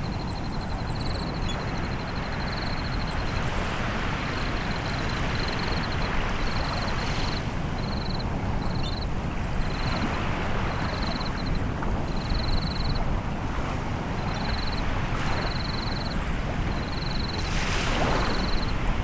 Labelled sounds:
Beach Stone-curlew (Esacus magnirostris)
- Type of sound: call